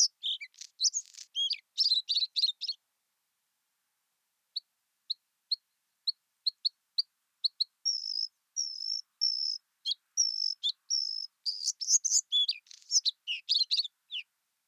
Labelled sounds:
Bluethroat (Luscinia svecica)
- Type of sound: song